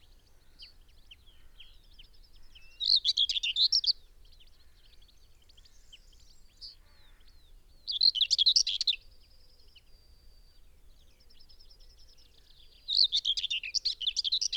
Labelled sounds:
Common Whitethroat (Curruca communis)
- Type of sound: song